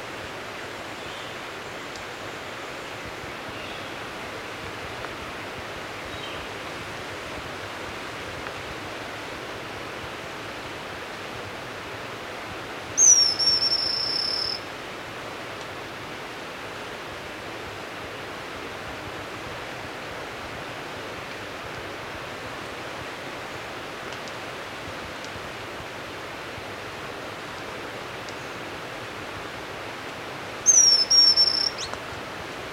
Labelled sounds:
Rufous-headed Pygmy Tyrant (Pseudotriccus ruficeps)
- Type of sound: call